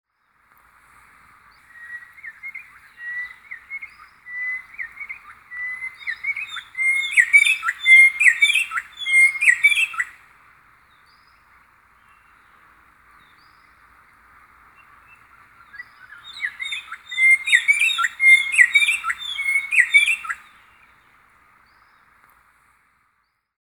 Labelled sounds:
White-browed Robin-Chat (Cossypha heuglini)
- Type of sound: song
- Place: Mbombela (near Hazyview), Ehlanzeni, Mpumalanga, South Africa
- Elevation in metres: 500
- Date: 2015-08-13 07:30